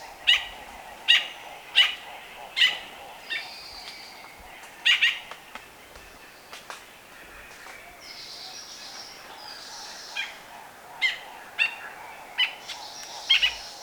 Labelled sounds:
Yellow-streaked Greenbul (Phyllastrephus flavostriatus)
- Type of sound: call
- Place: Suni camp, Chita Forest, southern Udzungwa Scarp, Tanzania
- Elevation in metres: 1553
- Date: 2019-07-08 09:09